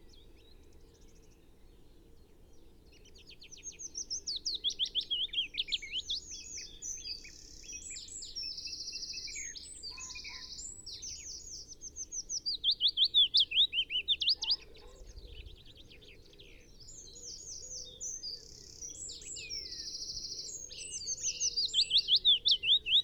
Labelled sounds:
Willow Warbler (Phylloscopus trochilus)
- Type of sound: song